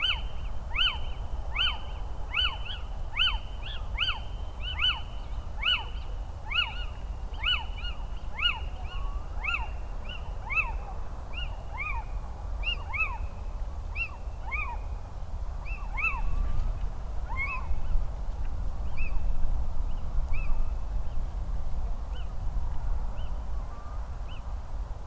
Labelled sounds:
Little Owl (Athene noctua)
- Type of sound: call